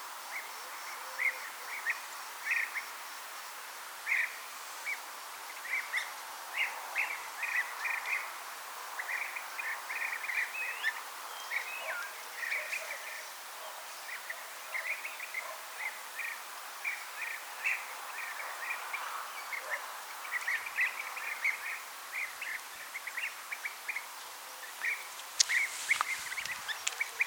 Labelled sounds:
European Bee-eater (Merops apiaster)
- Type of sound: call